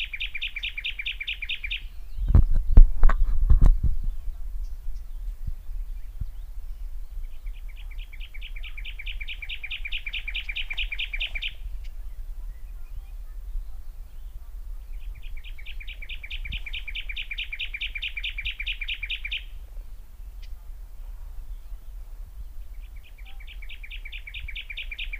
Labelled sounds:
Bangwa Forest Warbler (Bradypterus bangwaensis)
- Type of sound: song